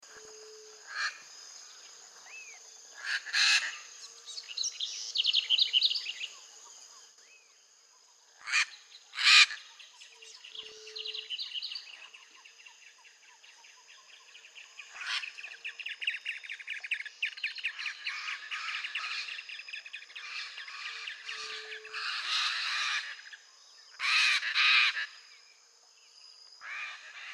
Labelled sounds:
Chestnut-fronted Macaw (Ara severus)
- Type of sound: call
- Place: Laney Rickman Nature Reserve, Beni Department, Bolivia
- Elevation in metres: 150
- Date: 2021-11-09 06:12